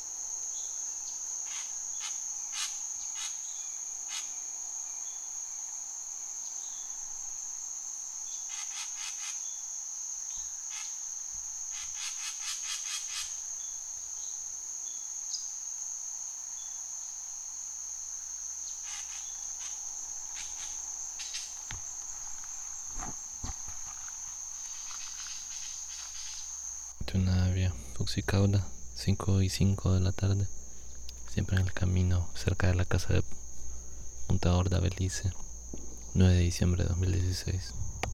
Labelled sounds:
Red-throated Ant Tanager (Habia fuscicauda)
- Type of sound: call